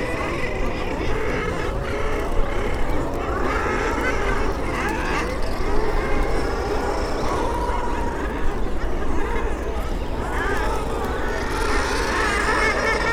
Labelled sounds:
Common Murre (Uria aalge)